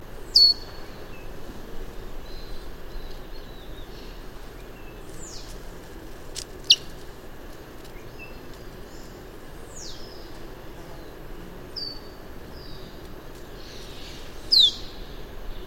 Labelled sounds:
Morelet's Seedeater (Sporophila morelleti)
- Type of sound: call
- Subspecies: morelleti
- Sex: female
- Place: Mecayapan, Mecayapan, Veracruz, Mexico
- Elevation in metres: 320
- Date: 2017-06-26 08:30